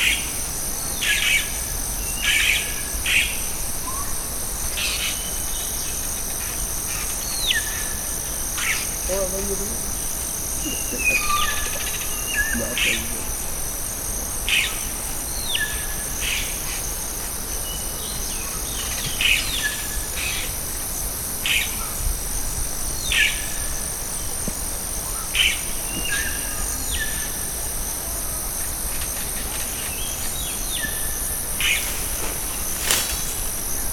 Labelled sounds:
White-eyed Starling (Aplonis brunneicapillus)